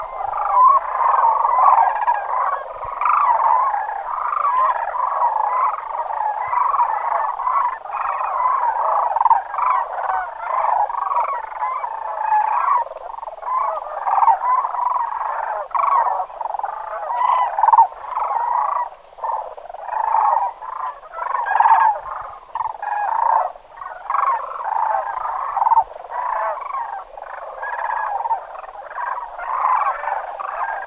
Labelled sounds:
Sandhill Crane (Antigone canadensis)
- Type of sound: call
- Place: Whitewater Draw NWR, AZ, United States
- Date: 2007-02-18 06:30
- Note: ID certainty 100%. (Archiv. tape 500 side A track 307 seq. A)